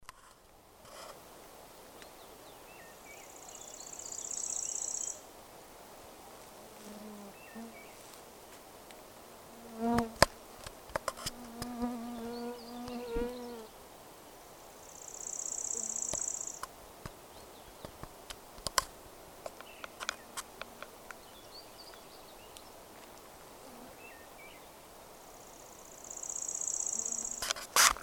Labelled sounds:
Lanceolated Warbler (Locustella lanceolata)
- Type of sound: song
- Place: Bystrinsky District, Kamchatka Krai, Russian Federation
- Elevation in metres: 550
- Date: 2012-06-24 06:30